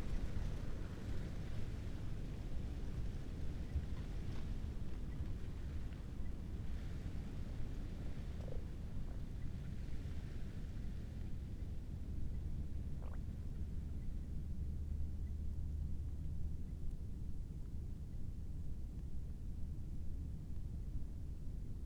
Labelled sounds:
Common Frog (Rana temporaria)
- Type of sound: advertisement call